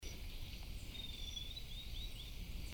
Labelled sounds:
Chestnut-crowned Becard (Pachyramphus castaneus)
- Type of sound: song
- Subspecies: castaneus
- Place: Fazenda Capricornio, Ubatuba, Sao Paulo, Brazil
- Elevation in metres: 80
- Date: 2005-02-16 08:49